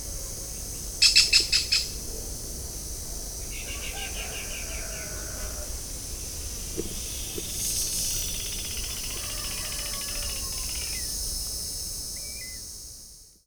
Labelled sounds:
Squirrel Cuckoo (Piaya cayana)
- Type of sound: call
- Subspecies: macroura
- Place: Armação dos Búzios, Rio de Janeiro, Brazil
- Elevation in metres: 20
- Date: 2020-11-17 07:20
- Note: Two different birds